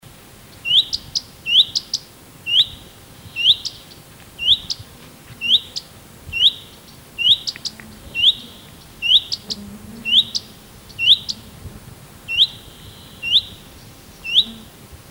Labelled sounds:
Common Redstart (Phoenicurus phoenicurus)
- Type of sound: call
- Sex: male
- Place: Hetta, Finland
- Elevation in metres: 300
- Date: 1982-07-10
- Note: Ref. tape B 558-627